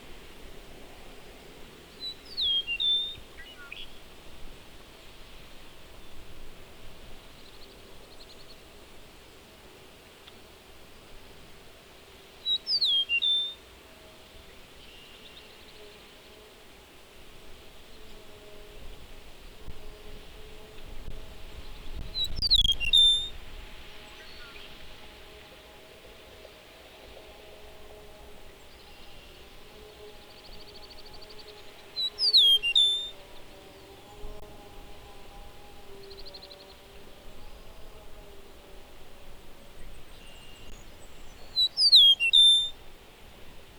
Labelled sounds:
Eastern Meadowlark (Sturnella magna)
- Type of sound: song
- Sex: male
- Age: adult
- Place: Wellesley (near Wallenstein), Waterloo Regional Municipality, Ontario, Canada
- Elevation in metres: 380
- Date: 2020-07-04 09:34
- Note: There were numerous Eastern Meadowlarks at this site, mostly moving about as family groups. This bird flew to a row of roadside poplars where this recording was made. Other birds sang the typical 4-note song, but this song stood out. It has just a touch of the double-noted flutey quality of a Western Meadowlark, and is unlike any Eastern song I can recall or have been able to find on XC, making me wonder whether it might be something other than the nominate subspecies, or possibly even a hybrid(?). I would call it 'unusual', but perhaps the 'aberrant' flag would be appropriate. The site is a former gravel pit, now used as a rather lightly grazed pasture. It is rather rough, with teasels, thistles and many other weedy species being prominent, and there are a few groves of aspens as well. In short, ideal meadowlark habitat